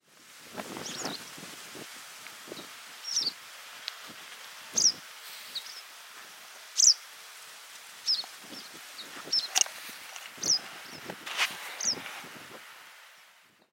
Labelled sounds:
Western Yellow Wagtail (Motacilla flava)
- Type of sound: call
- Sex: female, male
- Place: Alykel Airport, Krasnoyarskiy kray, Russian Federation
- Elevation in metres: 150
- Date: 2015-07-08 12:00
- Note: Calls from breeding pair (same as in XC675504)